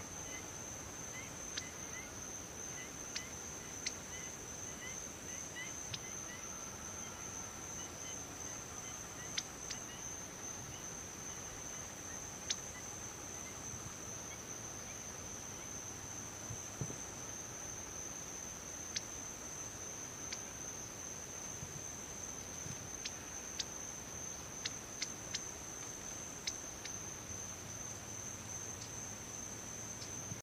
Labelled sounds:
Savi's Warbler (Locustella luscinioides)
- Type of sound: call